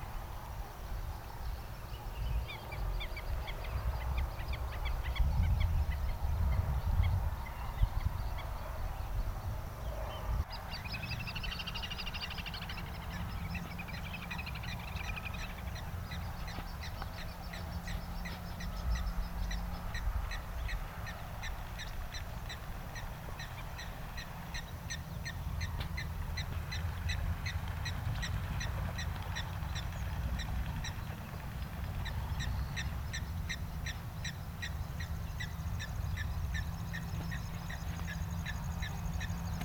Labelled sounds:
Little Grebe (Tachybaptus ruficollis)
- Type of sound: call